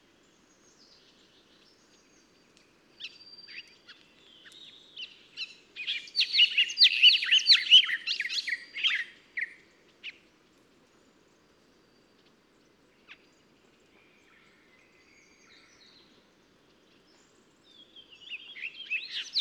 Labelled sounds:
Bronzed Drongo (Dicrurus aeneus)
- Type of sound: song